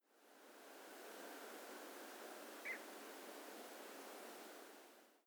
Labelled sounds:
Little Bittern (Ixobrychus minutus)
- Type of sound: flight call, nocturnal flight call
- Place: Tychy Hetmańska (near Tychy), Tychy, śląskie, Poland
- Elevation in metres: 260
- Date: 2020-06-12 01:27